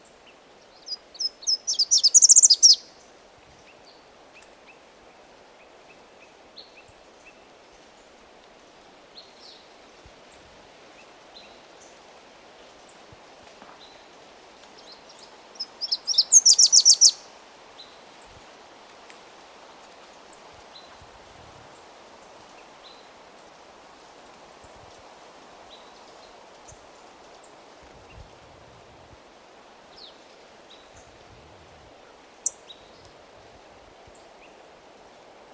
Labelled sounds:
Slate-throated Whitestart (Myioborus miniatus)
- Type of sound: song
- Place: Sonora, Mexico
- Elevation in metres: 550
- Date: 2012-12-18 10:30